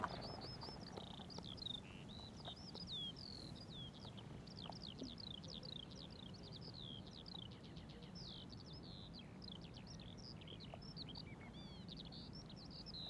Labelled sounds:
Eurasian Skylark (Alauda arvensis)
- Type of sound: song
- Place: Bilyavtsi, Brodivs'kyi district, Lviv Oblast, Ukraine
- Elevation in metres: 200
- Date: 2021-07-04 13:00